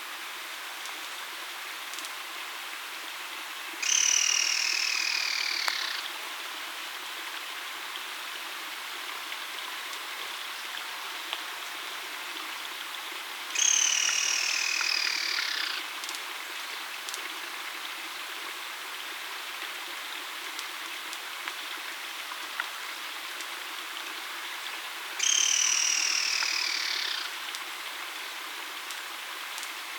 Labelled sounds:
Rufous-headed Pygmy Tyrant (Pseudotriccus ruficeps)
- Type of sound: song
- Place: Corani Forest, Chapare, Departamento de Cochabamba, Bolivia
- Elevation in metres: 2900
- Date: 2021-04-08 17:25
- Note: When we heard this song we were not sure whether it was a Spotted Barbtail or Crowned Chat-Tyrant. We saw the Crowned Chat-Tyrant a few minutes before we heard this so we may assume that it is the Crowned Chat-Tyrant but it is not 100% sure. The spotted Barbtail is less likely because of the altitude. According to Peter Boesman it was a Rufous-headed Pygmy Tyrant